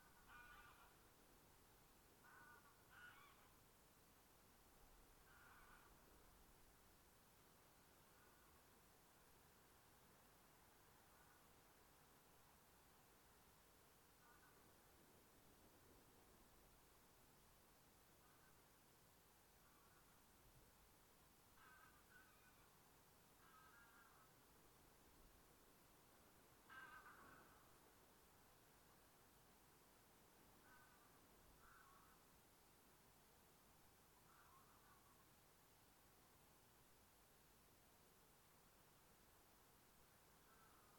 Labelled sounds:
Greylag Goose (Anser anser)
- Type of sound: nocturnal flight call